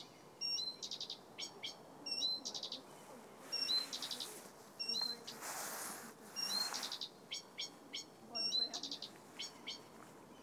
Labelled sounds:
Blyth's Reed Warbler (Acrocephalus dumetorum)
- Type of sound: song